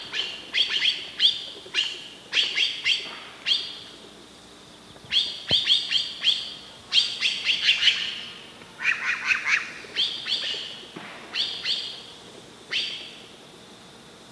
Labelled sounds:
Unicolored Jay (Aphelocoma unicolor)
- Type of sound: call
- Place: Lagos de Montebello, Chiapas, Mexico
- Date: 2003-04-12 11:00
- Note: ID certainty 100%. (Archiv. tape 166 side A track 24 seq. B)